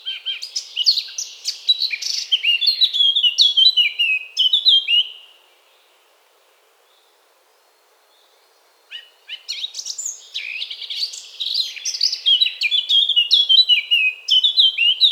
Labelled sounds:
Eurasian Blackcap (Sylvia atricapilla)
- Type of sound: song